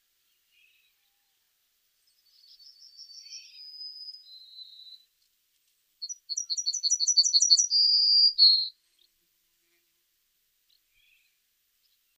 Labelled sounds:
Yellowhammer (Emberiza citrinella)
- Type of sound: song